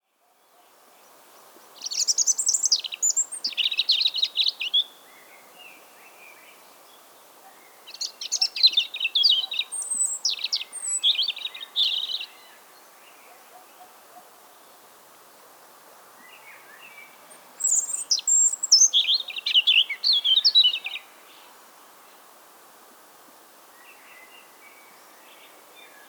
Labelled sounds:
European Robin (Erithacus rubecula)
- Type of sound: song
- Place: Tychy, Tychy, śląskie, Poland
- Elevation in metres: 240
- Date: 2021-04-17 19:00
- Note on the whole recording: Coniferous forest, ME 66, Tascam DR - 100 MK III